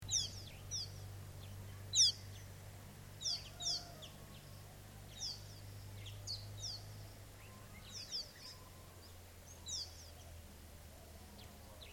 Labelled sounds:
Lesser Striped Swallow (Cecropis abyssinica)
- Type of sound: call
- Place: Makoko Language School, near Musoma, Tanzania
- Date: 2007-04-15
- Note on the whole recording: Adult near nesting side flying around recorder